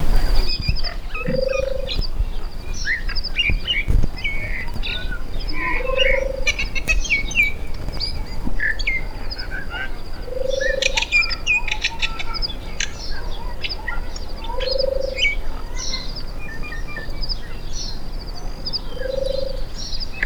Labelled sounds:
Madagascar Hoopoe (Upupa marginata)
- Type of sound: song
- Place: Antsiranana, Diana, Antsiranana Province, Madagascar
- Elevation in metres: 70
- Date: 2020-04-24 07:30
- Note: Editing: noise reduced. Common Myna very noisy in foreground. Habitat: remnant dry forest scrub at the edge of town